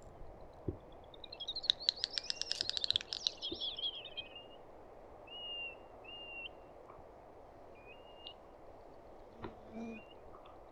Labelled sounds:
Great Snipe (Gallinago media)
- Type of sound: song